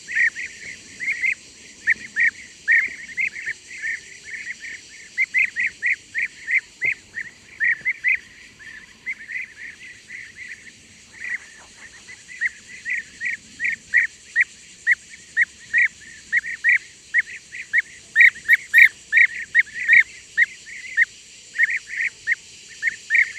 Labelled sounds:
European Bee-eater (Merops apiaster)
- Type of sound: big flock, flight call
- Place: Générac, Gard, Occitanie, France
- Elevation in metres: 90
- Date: 2017-07-22 20:30